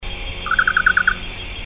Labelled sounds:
Lance-tailed Manakin (Chiroxiphia lanceolata)
- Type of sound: call
- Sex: male
- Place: San Lorenzo District, Chiriqui, Panama
- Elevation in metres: 12
- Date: 2013-04-07 17:30
- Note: Alteration to cut: Recording was low-pass filtered at 2800Hz (50% amplitude) to slightly reduce insect noise.; Habitat: Secondary-growth deciduous tropical forest. Pair of individual were nine meters from microphone and 1.8m off ground in understory; Behavior: Example of "trill" vocalization described in DuVal (2007, in The Auk). Call is that of an unbanded second-year male (as gauged by plumage traits). Individual was seven meters from microphone